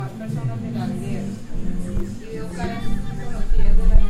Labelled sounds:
Barred Antshrike (Thamnophilus doliatus)
- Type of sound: song
- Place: Puerto Valdivia, Antioquia, Colombia
- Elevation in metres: 1100
- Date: 2016-08-10 08:00
- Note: A pair was seen and heard on tangled vegetation at forest edge. Background noise of people and music unavoidable because we were in a meeting with local people. Recording distance was aprox 10 meters